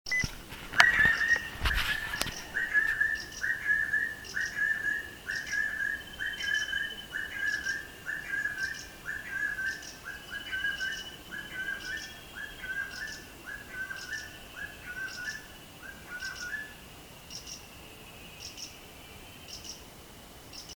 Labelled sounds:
Black-fronted Wood Quail (Odontophorus atrifrons)
- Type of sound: song
- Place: El Dorado Lodge, Santa Marta, Magdalena, Colombia
- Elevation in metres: 1900
- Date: 2013-06-13 08:30